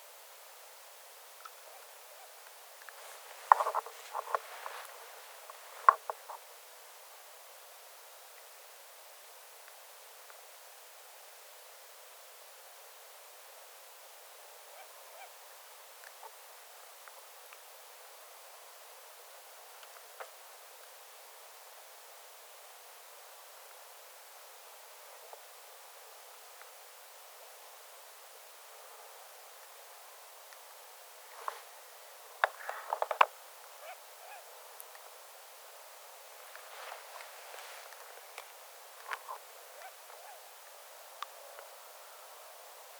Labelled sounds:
Long-eared Owl (Asio otus)
- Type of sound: call
- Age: adult
- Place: Uppsala, Uppsala län, Sweden
- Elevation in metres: 50
- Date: 2020-01-06 07:30
- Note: Open area, meadows, spruce plantation. Long-eared owls have recently been observed in the area, and in the same morning two were heard singing. The recording was normalized (-2 dB) and a high pass filter was used (500 Hz)